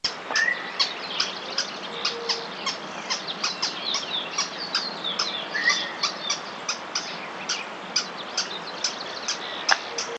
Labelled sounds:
Slaty Spinetail (Synallaxis brachyura)
- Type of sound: alarm call
- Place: Ayampe, Manabi, Ecuador
- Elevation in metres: 220
- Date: 2013-03-19 10:30
- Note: In secondary scrub near rio Ayampe. The bird flew out of a scrub and chased away a Striped Cuckoo. Presumably the Cuckoo was trying to predate or lay an egg in the nest of the Spinetail